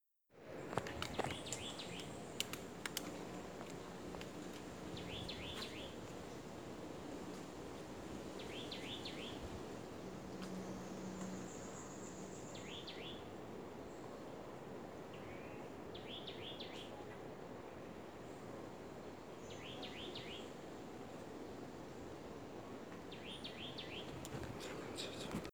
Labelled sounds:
San Andres Vireo (Vireo caribaeus)
- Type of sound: song
- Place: San Andrés, San Andrés y Providencia, Colombia
- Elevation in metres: 10
- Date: 2017-04-03 08:00